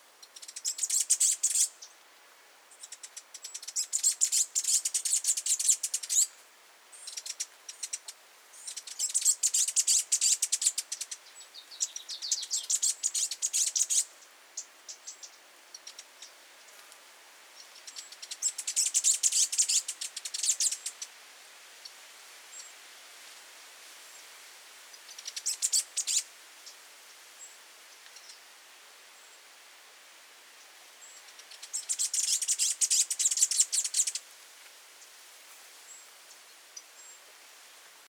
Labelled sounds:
Piura Hemispingus (Sphenopsis piurae)
- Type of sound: song